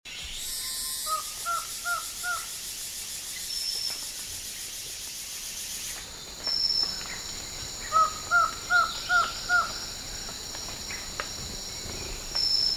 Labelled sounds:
White-shouldered Antshrike (Thamnophilus aethiops)
- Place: PNN Chiribiquete, cunaré- Amú, Colombia
- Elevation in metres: 350
- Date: 2001-01-02